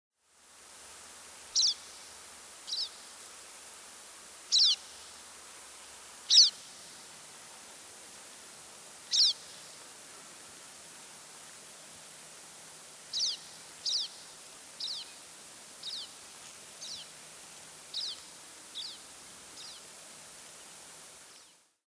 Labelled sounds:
Pine Siskin (Spinus pinus)
- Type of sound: flight call
- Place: Forest Road 152 area, off of Gunflint Trail, Superior National Forest (near Grand Marais), Cook County, Minnesota, United States
- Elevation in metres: 550
- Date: 2014-10-27 10:51
- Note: not seen high over evergreen forest